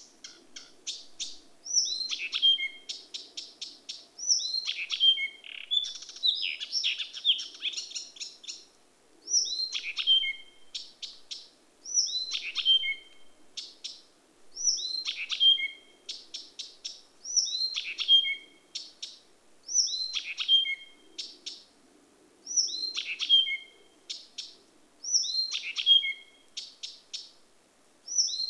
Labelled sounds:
Blyth's Reed Warbler (Acrocephalus dumetorum)